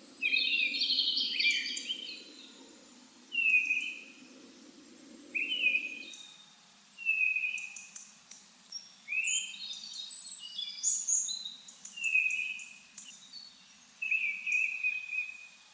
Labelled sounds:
Mistle Thrush (Turdus viscivorus)